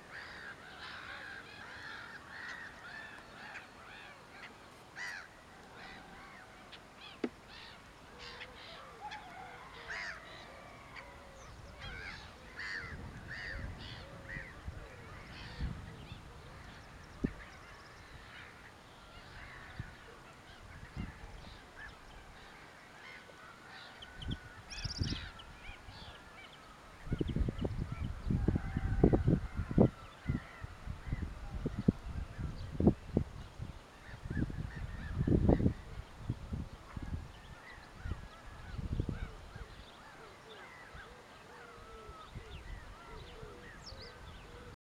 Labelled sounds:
Black-headed Gull (Chroicocephalus ridibundus)